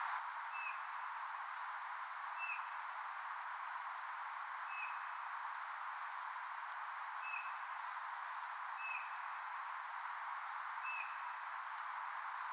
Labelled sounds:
Eurasian Bullfinch (Pyrrhula pyrrhula)
- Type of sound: call
- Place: Siebentischwald, Augsburg, Bavarian Swabia, Bavaria(katta 1), Germany
- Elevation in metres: 500
- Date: 2016-02-13 16:30